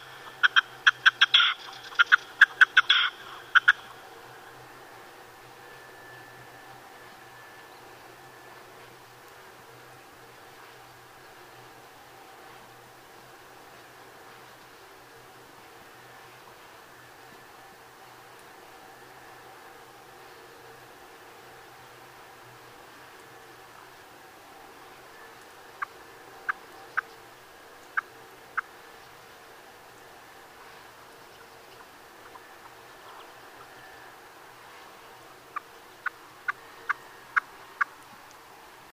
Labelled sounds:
Red-legged Partridge (Alectoris rufa)
- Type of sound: song